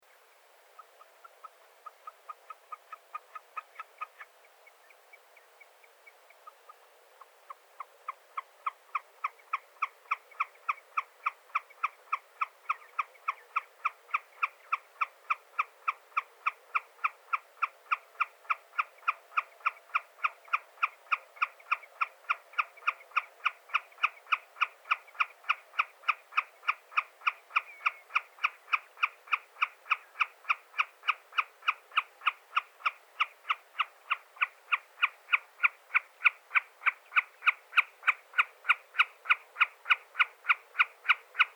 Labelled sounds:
Common Snipe (Gallinago gallinago)
- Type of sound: call, song
- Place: Gmina Szreńsk (near Kobuszyn), mławski, mazowieckie, Poland
- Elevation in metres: 110
- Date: 2015-05-04 22:00